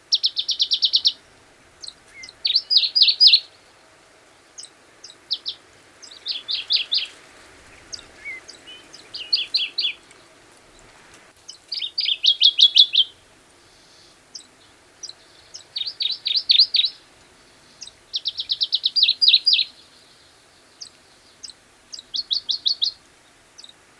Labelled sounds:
Dusky Warbler (Phylloscopus fuscatus)
- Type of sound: song